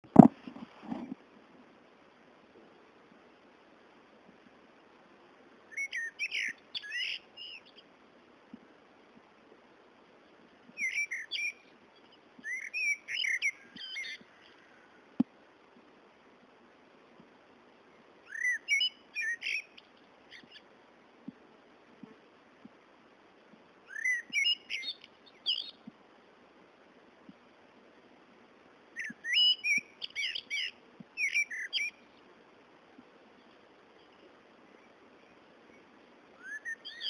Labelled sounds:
Common Blackbird (Turdus merula)
- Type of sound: song
- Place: Spree-Neiße (near Tschernitz), Brandenburg, Germany
- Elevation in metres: 130
- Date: 2015-05-31 16:00